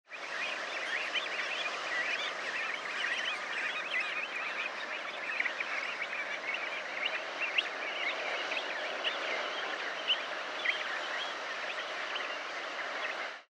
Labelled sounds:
Cape Cormorant (Phalacrocorax capensis)
- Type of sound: call
- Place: Stone Point, Betty's Bay, Western Cape, South Africa
- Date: 2017-09-26 12:00
- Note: Mainly high-pitched calls of pulli in nest at a breeding colony